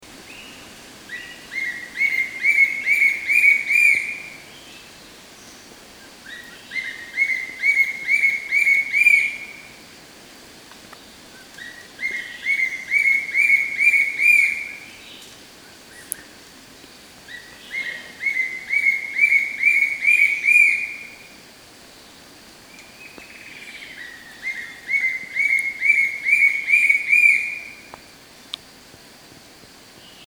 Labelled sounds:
Bright-rumped Attila (Attila spadiceus)
- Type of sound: canto
- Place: RPPN Estação Veracel, Porto Seguro-BA, Bahia, Brazil
- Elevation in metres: 80
- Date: 2016-09-10 10:20